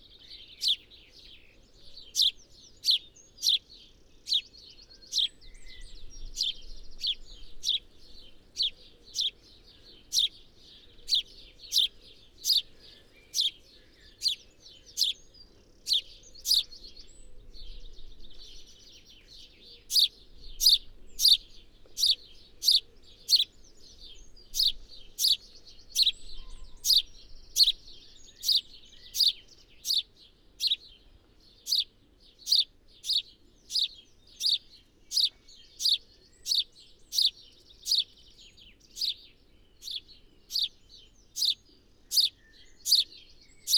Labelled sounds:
House Sparrow (Passer domesticus)
- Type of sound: song